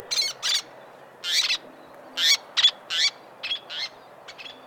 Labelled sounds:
Least Tern (Sternula antillarum)
- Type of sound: Aggressive call
- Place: Plymouth Beach, Plymouth, Plymouth County, Massachusetts, United States
- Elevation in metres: 0
- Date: 2010-07-27
- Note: This call was being given while chasing another Least Tern away from its nest area